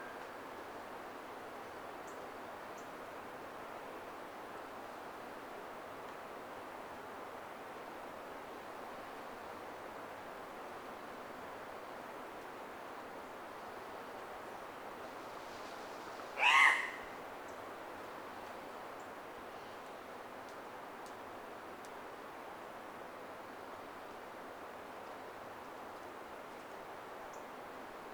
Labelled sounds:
Andean Cock-of-the-rock (Rupicola peruvianus)
- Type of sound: song